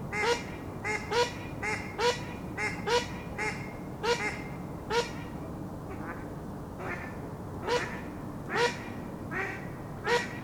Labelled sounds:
Mallard (Anas platyrhynchos)
- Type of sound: autumn call